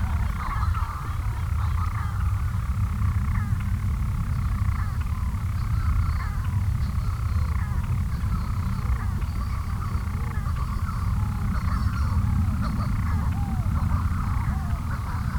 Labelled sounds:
Manx Shearwater (Puffinus puffinus)